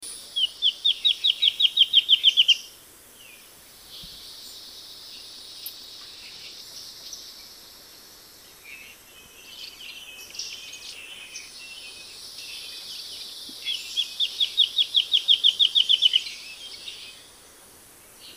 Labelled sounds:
Moustached Antwren (Myrmotherula ignota)
- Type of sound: song
- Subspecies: ignota
- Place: Playa de Oro, Esmeraldas, Ecuador
- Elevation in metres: 350
- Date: 2010-07-12 13:00